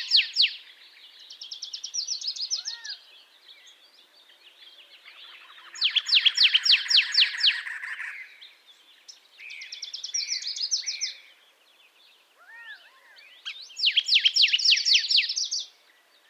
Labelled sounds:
Canyon Towhee (Melozone fusca)
- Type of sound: song